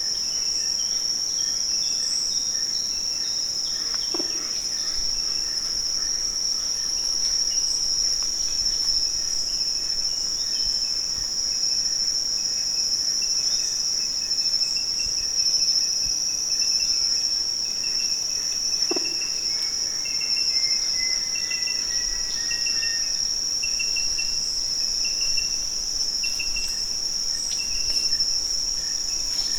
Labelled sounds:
Green-breasted Pitta (Pitta reichenowi)
- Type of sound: call